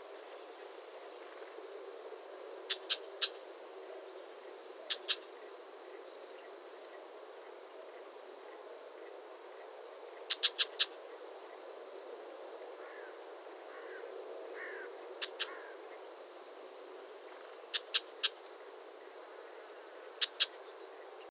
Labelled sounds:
Red-backed Shrike (Lanius collurio)
- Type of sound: call